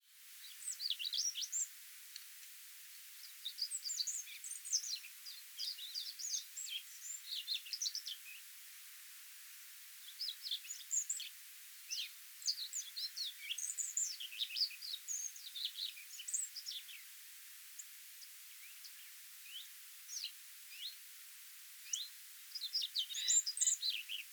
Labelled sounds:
Little Bunting (Emberiza pusilla)
- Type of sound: subsong
- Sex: male
- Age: adult
- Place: Pompje, Oudenburg, Belgium
- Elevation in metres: 0
- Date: 2022-04-17 19:16
- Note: Vagrant started to sing in the evening sun at this scrub edge. Later on, also at XC727237 High-Pass Filter at 2000 Hz with 36 dB roll-off